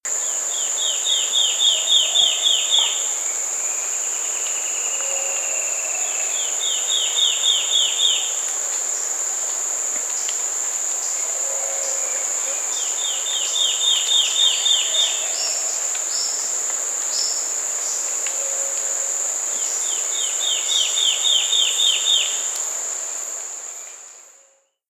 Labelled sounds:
Lemon-chested Greenlet (Hylophilus thoracicus)
- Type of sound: song
- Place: Reserva Natural Palmarí, Rio Javarí, AM, Brazil
- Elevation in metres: 80
- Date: 2018-09-17 09:00